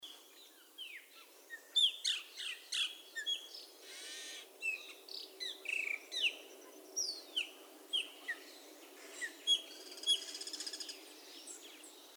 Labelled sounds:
Chopi Blackbird (Gnorimopsar chopi)
- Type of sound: song
- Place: Reserva Linhares, Espirito Santo, Brazil
- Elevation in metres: 100
- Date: 2006-10-30 05:50
- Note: Natural song around lodge clearing